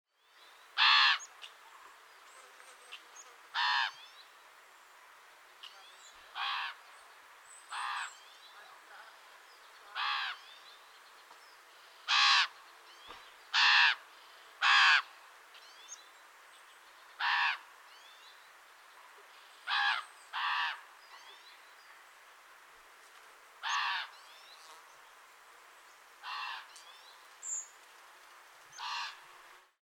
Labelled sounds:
Northern Raven (Corvus corax)
- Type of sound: call
- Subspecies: varius
- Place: Akureyri, Northeastern Region, Iceland
- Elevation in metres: 160
- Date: 2017-08-08 09:30
- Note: Same as XC383527